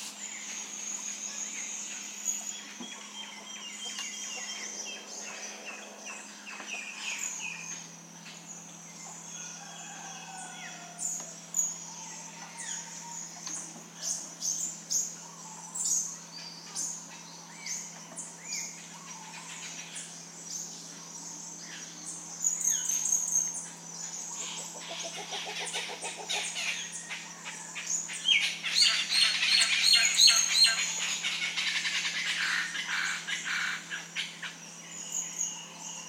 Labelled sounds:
Seychelles Bulbul (Hypsipetes crassirostris)
- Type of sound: call
- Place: Mahé, Baie Lazare, Seychelles
- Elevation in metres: 20
- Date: 2018-09-19 07:00
- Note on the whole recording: distant calls pair